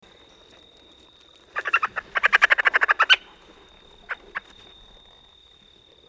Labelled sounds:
Three-banded Courser (Rhinoptilus cinctus)
- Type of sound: call
- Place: Awash National Park, Ethiopia
- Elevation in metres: 1000
- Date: 2014-12-23 19:20
- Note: calls from two birds at night, flushing from in front of us from dense, tall thornscrub